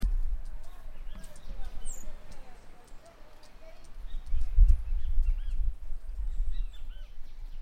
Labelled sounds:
Veraguan Mango (Anthracothorax veraguensis)
- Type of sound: call
- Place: Juan Hombron, Cocle Province, Panama
- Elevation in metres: 0
- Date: 2010-11-14 13:00
- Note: An immature bird, flight calls